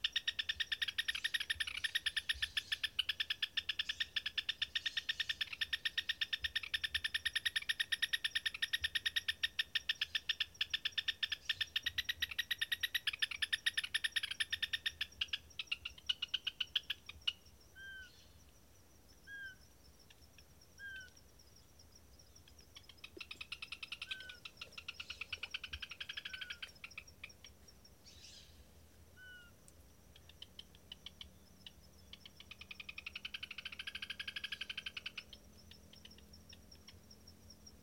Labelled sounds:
Great Xenops (Megaxenops parnaguae)
- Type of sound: alarm call